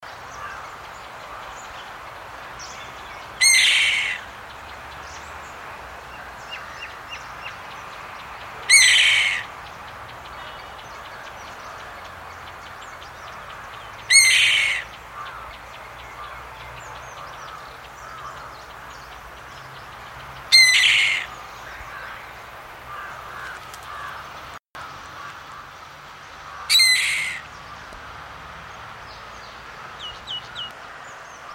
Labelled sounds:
Indian Pitta (Pitta brachyura)
- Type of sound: call
- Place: Victoria park, Nuwara Eliya, Sri Lanka
- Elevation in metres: 1900
- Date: 2016-11-13 06:30